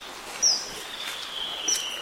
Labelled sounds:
Common Kingfisher (Alcedo atthis)
- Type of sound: call
- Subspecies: floresiana
- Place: Wetar Island, Indonesia
- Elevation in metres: 190
- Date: 2014-10-11 15:30